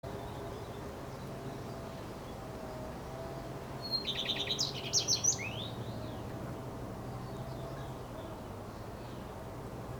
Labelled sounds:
Common Redstart (Phoenicurus phoenicurus)
- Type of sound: song
- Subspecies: phoenicurus
- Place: Viktoriya, gorod Cheboksary, Chuvashia, Russian Federation
- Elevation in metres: 120
- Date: 2019-06-02 16:00